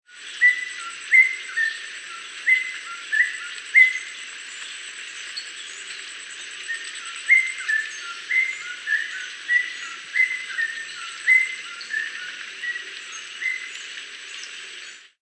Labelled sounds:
Red-throated Ant Tanager (Habia fuscicauda)
- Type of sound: song
- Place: La Selva biological station, Heredia, Costa Rica
- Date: 2010-03-15 05:50